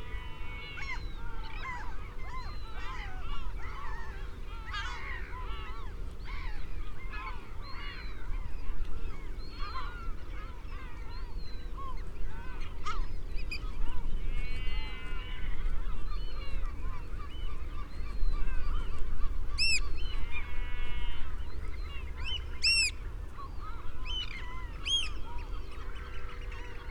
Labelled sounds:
Eurasian Oystercatcher (Haematopus ostralegus)